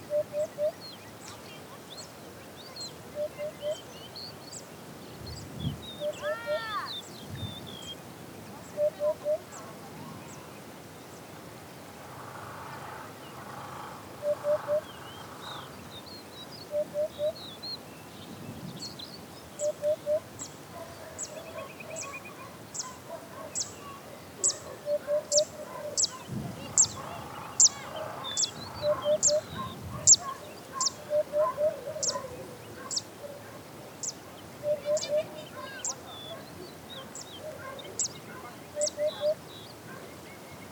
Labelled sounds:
Eurasian Hoopoe (Upupa epops)
- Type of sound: flight call